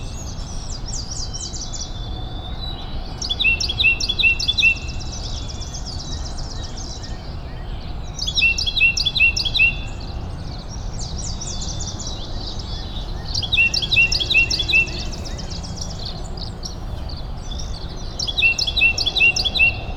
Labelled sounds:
Carolina Wren (Thryothorus ludovicianus)
- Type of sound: song